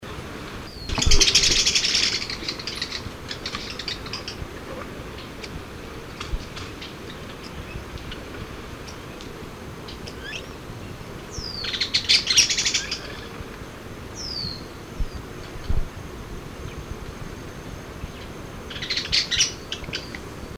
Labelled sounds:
Necklaced Spinetail (Synallaxis stictothorax)
- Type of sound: call
- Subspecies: stictothorax
- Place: Guayas: 13.5 km N Salanguillo, Ecuador
- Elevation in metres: 250
- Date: 1992-07-19 13:37